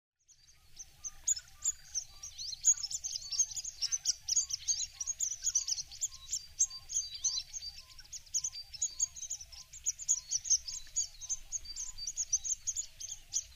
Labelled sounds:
Short-winged Cisticola (Cisticola brachypterus)